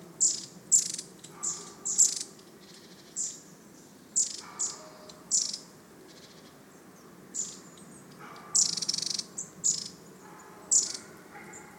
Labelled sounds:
Long-tailed Tit (Aegithalos caudatus)
- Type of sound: call